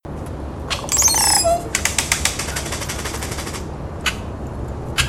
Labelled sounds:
Crested Oropendola (Psarocolius decumanus)
- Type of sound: song
- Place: Santa Cruz de la Sierra, Provincia de Andrés Ibáñez, Santa Cruz, Bolivia
- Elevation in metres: 460
- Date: 2015-11-22 18:00
- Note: Ecological Park of Yvaga Guazu, native forest; birds perched near their pendulum nests, videotaped event